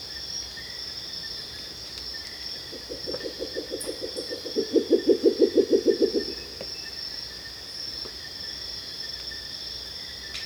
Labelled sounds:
Spectacled Owl (Pulsatrix perspicillata)